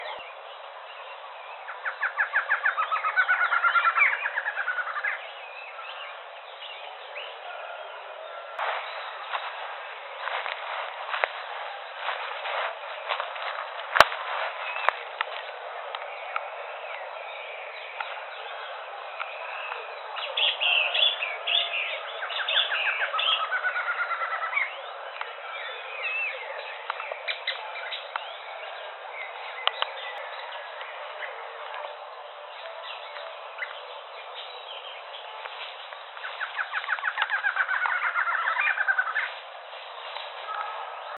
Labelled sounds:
Barred Antshrike (Thamnophilus doliatus)
- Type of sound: song
- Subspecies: radiatus
- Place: Moyobamba, San Martín, Peru
- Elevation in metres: 850
- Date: 2018-09-07 06:00